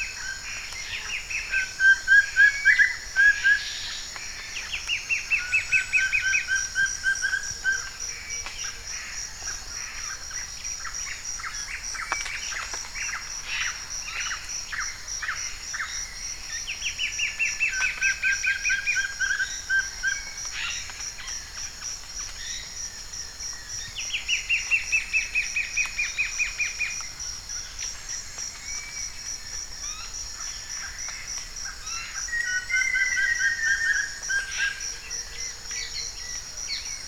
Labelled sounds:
Wing-barred Piprites (Piprites chloris)
- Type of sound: song